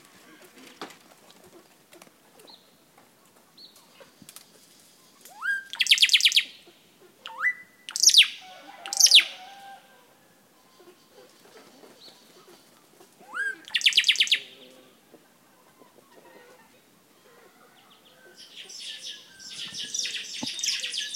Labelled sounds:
Scrub Blackbird (Dives warczewiczi)
- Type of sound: song